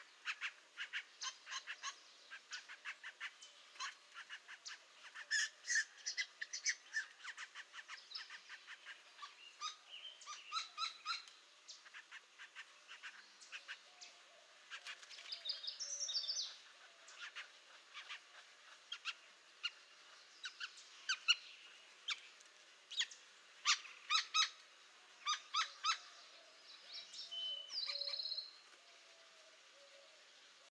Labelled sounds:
Gila Woodpecker (Melanerpes uropygialis)
- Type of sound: call